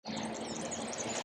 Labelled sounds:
European Serin (Serinus serinus)
- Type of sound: song
- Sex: male
- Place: Golino, Locarno, Ticino, Switzerland
- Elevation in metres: 260
- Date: 2017-06-16 09:00